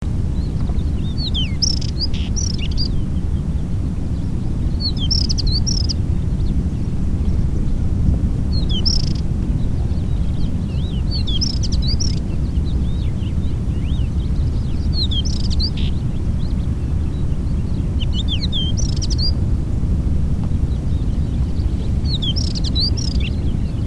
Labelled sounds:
Spectacled Warbler (Curruca conspicillata)
- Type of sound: song
- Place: Oued Massa, Morocco
- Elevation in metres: 140
- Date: 2013-02-03 09:30